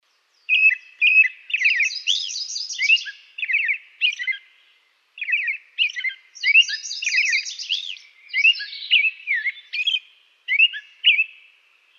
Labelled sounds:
American Robin (Turdus migratorius)
- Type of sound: song
- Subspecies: migratorius
- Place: Heather-Dina Provincial Park, near Mackenzie, British Columbia, Canada
- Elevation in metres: 700
- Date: 2014-06-21 04:36
- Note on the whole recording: singing from the canopy